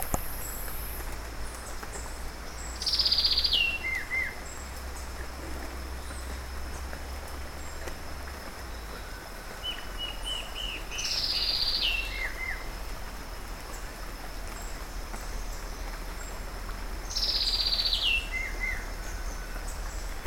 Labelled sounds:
White-breasted Wood Wren (Henicorhina leucosticta)
- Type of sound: song
- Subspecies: hauxwelli
- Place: Reserva Maycu, Nangaritza, Provincia de Zamora Chinchipe, Ecuador
- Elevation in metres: 1000
- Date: 2017-04-09 08:00